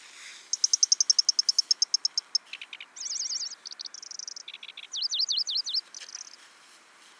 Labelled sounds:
Pallas's Grasshopper Warbler (Helopsaltes certhiola)
- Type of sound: flight call, song, song in flight
- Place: Slyudyansky District, Irkutskaya oblast', Russian Federation
- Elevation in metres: 460
- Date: 2019-06-19 06:00